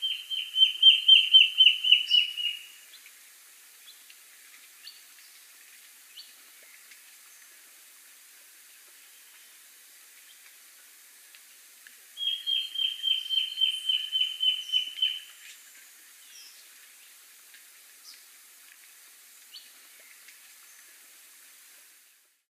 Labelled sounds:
Zeledon's Antbird (Percnostola zeledoni)
- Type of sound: song